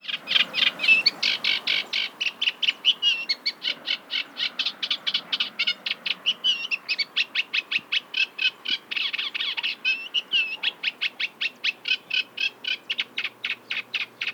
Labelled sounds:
Eurasian Reed Warbler (Acrocephalus scirpaceus)
- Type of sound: song
- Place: Piombino, Provincia di Livorno, Toscana, Italy
- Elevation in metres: 0
- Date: 2015-06-13 08:30